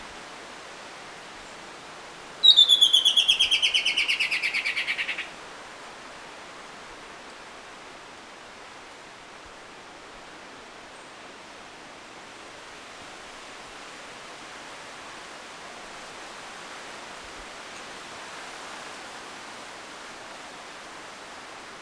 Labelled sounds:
White-bellied Antbird (Myrmeciza longipes)
- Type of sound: song